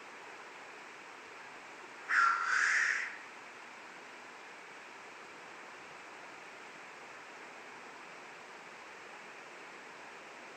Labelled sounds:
Black Grouse (Lyrurus tetrix)
- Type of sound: song